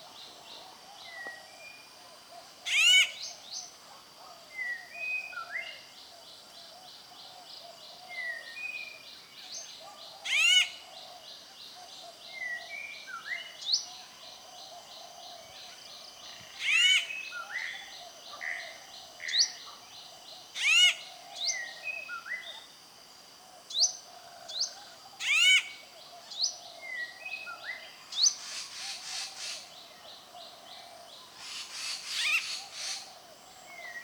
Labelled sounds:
Racket-tailed Treepie (Crypsirina temia)
- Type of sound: call